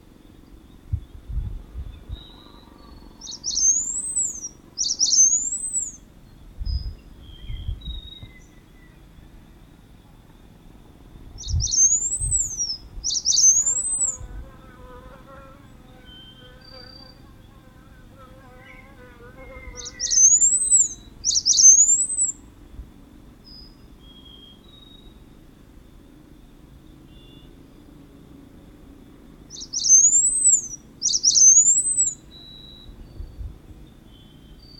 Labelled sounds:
Blue Finch (Porphyrospiza caerulescens)
- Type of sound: song
- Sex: male
- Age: adult
- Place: Cerro San Simon, Itenez, Beni Department, Bolivia
- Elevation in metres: 650
- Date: 2020-10-29 16:17